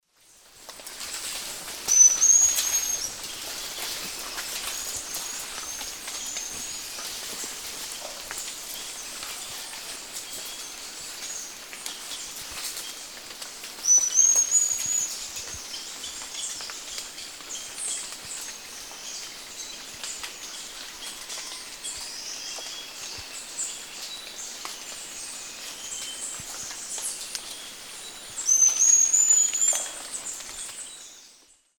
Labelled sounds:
Bronze-olive Pygmy Tyrant (Pseudotriccus pelzelni)
- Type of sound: song
- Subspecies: pelzelni
- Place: Napo: 'Cabañas San Isidro', 1-2 km SW Cosanga, Ecuador
- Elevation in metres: 2050
- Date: 2004-08-02